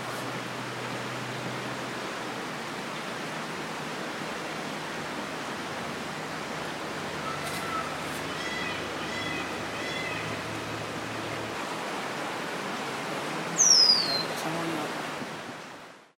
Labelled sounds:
Plumbeous-backed Thrush (Turdus reevei)
- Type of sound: call